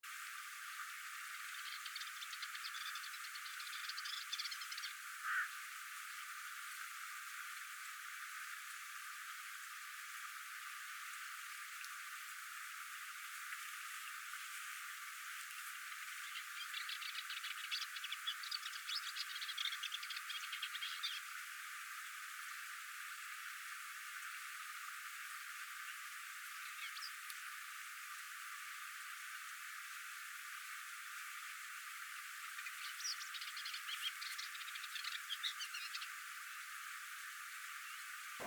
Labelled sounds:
Sykes's Warbler (Iduna rama)
- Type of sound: song
- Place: Zhanakorgan District, Kyzylorda Province, Kazakhstan
- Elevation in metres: 360
- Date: 2014-05-02 15:00